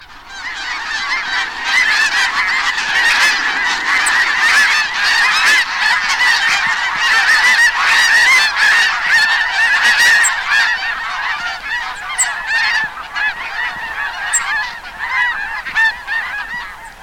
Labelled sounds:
Snow Goose (Anser caerulescens)
- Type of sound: call
- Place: Sequoyah NWR, OK, United States
- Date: 1998-02-20 07:00
- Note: ID certainty 100%. (Archiv. tape 75 side A track 11 seq. A)